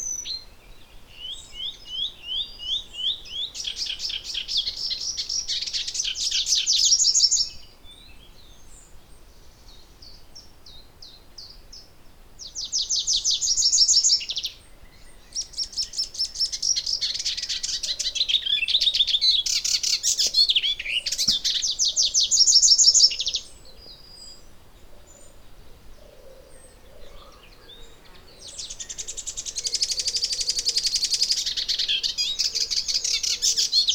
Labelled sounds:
Melodious Warbler (Hippolais polyglotta)
- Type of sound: song